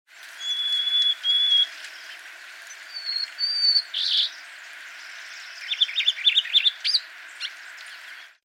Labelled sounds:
Harris's Sparrow (Zonotrichia querula)
- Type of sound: song
- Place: Grand Island, NE, United States
- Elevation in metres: 550
- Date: 2008-03-22 13:30
- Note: possible plastic song